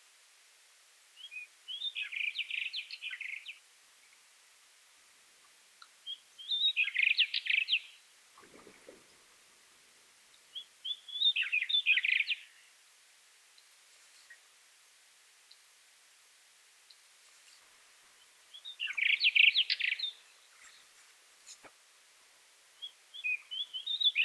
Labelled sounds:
White-crowned Wheatear (Oenanthe leucopyga)
- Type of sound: song